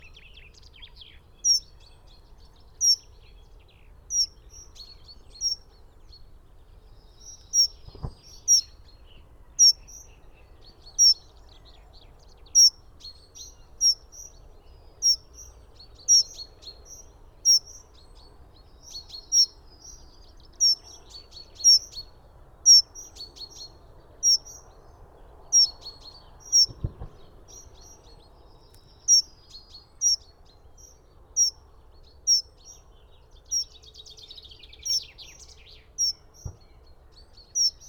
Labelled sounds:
Dunnock (Prunella modularis)
- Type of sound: call
- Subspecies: occidentalis
- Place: Ryedale District (near West Heslerton), North Yorkshire, England, United Kingdom
- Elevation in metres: 170
- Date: 2018-03-14 06:40